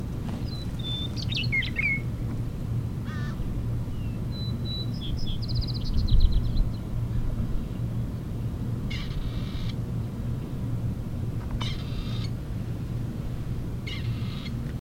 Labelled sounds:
Grey Partridge (Perdix perdix)
- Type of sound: call
- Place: Kevin Rim, Toole County, Montana, United States
- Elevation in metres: 1200
- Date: 2015-07-11 05:23